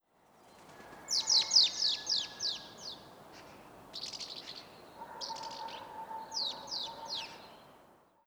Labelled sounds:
Common House Martin (Delichon urbicum)
- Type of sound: alarm call
- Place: Villablino, León, Castilla y León, Spain
- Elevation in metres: 1000
- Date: 2023-04-09 09:00